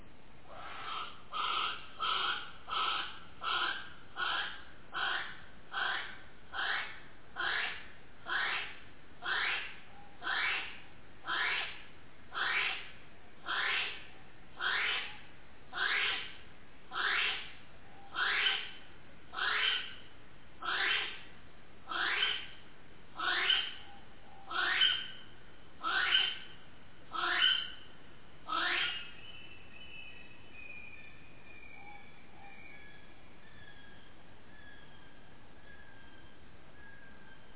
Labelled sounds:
North Island Brown Kiwi (Apteryx mantelli)
- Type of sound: call
- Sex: female, male
- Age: adult
- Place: Russell Forest. Northland, New Zealand
- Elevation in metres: 250
- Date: 2019-07-04 18:00
- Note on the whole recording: Female calls first close to mike. Male answers, but some distance away. Morepork owl calls during calls